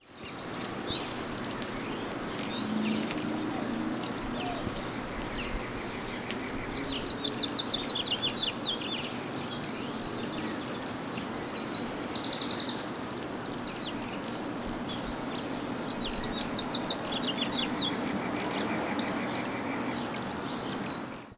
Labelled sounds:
Cedar Waxwing (Bombycilla cedrorum)
- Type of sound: call
- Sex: female, male
- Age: adult
- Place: Finisterra, Pima County, Arizona, United States
- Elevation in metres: 950
- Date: 2023-04-08 07:00
- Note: Trimmed and normalized. Flock vocalizing from a bare mesquite tree above fruiting shrubbery. Approximately 70 birds in the flock - don't know how many were vocalizing